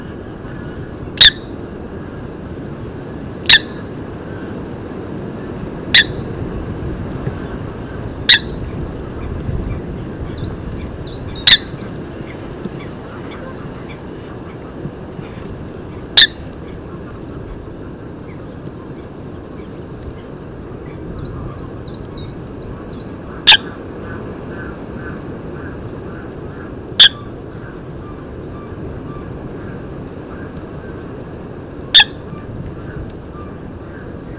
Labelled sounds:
Eurasian Coot (Fulica atra)
- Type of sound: alarm call
- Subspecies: atra
- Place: Montfoort, Montfoort, Utrecht, Netherlands
- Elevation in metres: 0
- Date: 2021-04-08 19:50